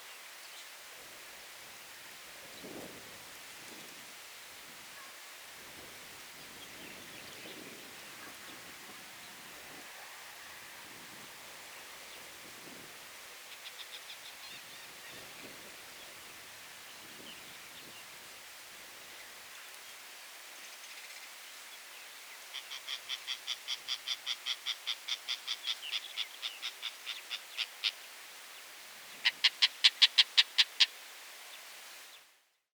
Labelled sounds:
Lesser Grey Shrike (Lanius minor)
- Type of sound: call